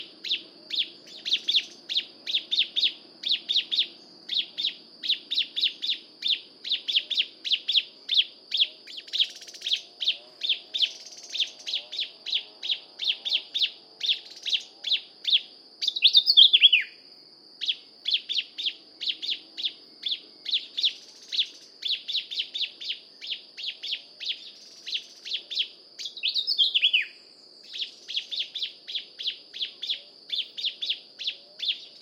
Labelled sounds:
Russet-capped Tesia (Tesia everetti)
- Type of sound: song
- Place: Poco Ranaka, Kabupaten Manggarai Timur, Nusa Tenggara Timur, Indonesia
- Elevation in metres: 2000
- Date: 2017-06-28 07:30